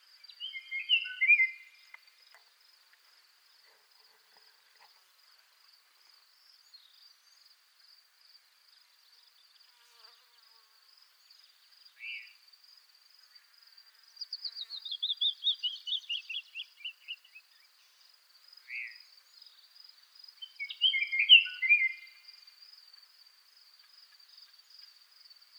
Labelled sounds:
Scott's Oriole (Icterus parisorum)
- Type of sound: song